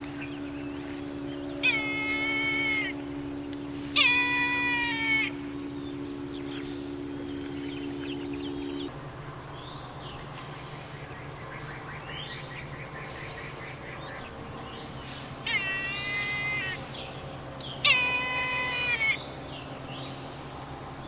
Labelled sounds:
Brahminy Kite (Haliastur indus)
- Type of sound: call, song
- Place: Kuala Gula, Krian, Perak, Malaysia
- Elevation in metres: 0
- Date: 2013-09-02 08:30